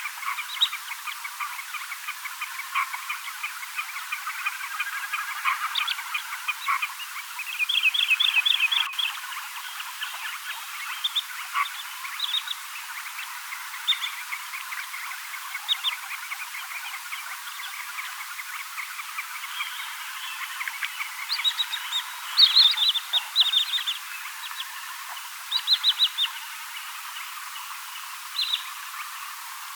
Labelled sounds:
Wood Sandpiper (Tringa glareola)